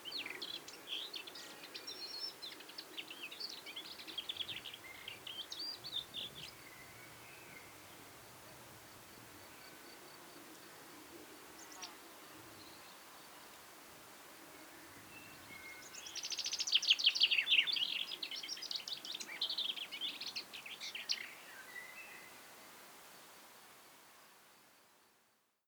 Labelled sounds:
Lesser Whitethroat (Curruca curruca)
- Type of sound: song